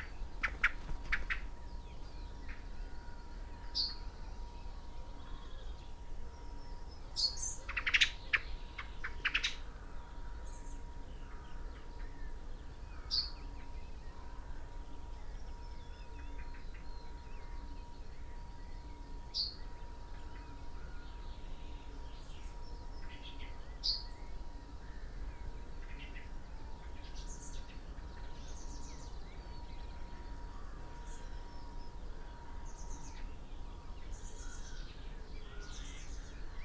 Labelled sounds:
Carrion Crow (Corvus corone)